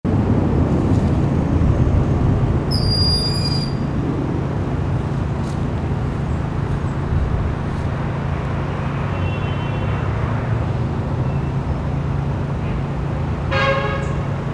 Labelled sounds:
Broad-winged Hawk (Buteo platypterus)
- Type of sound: call
- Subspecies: platypterus
- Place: Bogotá, Bogotá, Colombia
- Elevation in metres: 2600
- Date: 2020-02-15 09:40